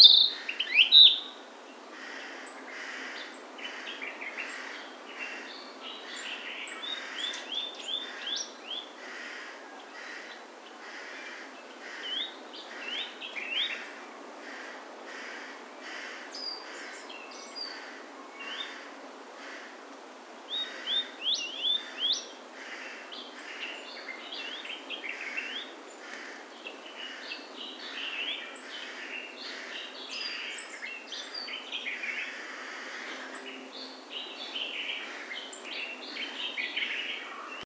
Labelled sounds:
Narcissus Flycatcher (Ficedula narcissina)
- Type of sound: song